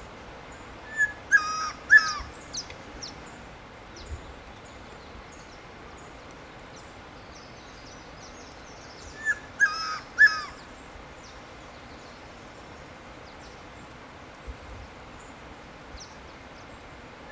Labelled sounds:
Chestnut-crowned Antpitta (Grallaria ruficapilla)
- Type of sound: song